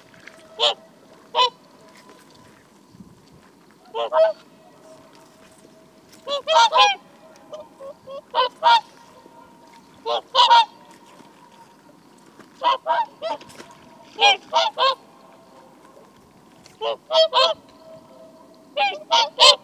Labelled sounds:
Whooper Swan (Cygnus cygnus)
- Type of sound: alarm call